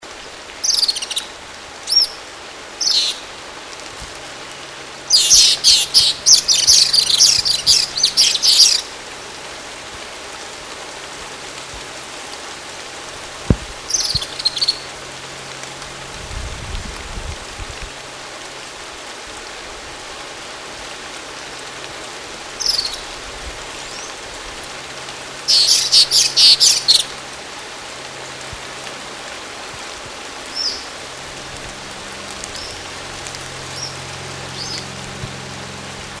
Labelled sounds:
Sulphury Flycatcher (Tyrannopsis sulphurea)
- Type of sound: song
- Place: Puerto Lopez, Meta, Colombia
- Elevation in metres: 170
- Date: 2013-03-02 11:30